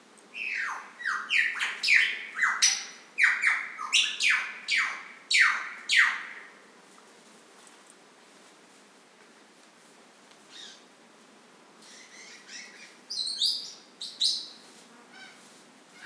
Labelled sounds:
Superb Lyrebird (Menura novaehollandiae)
- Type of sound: song
- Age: adult
- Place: Blue Mountains Botanic Garden (near Mount Tomah), Blue Mountains City Council, New South Wales, Australia
- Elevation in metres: 950
- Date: 2022-12-06 13:00